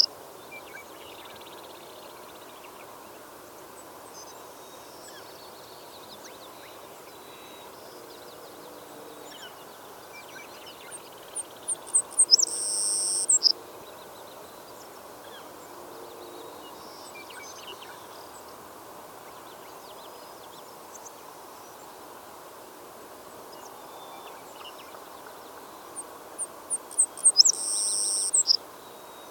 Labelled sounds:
Savannah Sparrow (Passerculus sandwichensis)
- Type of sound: song